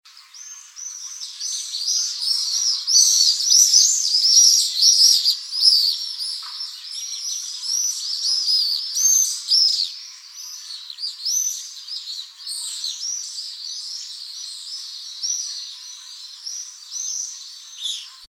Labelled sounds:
Pallid Swift (Apus pallidus)
- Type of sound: screaming call
- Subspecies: brehmorum
- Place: Carmagnola, Province of Turin, Piedmont, Italy
- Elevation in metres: 240
- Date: 2009-05-06 20:30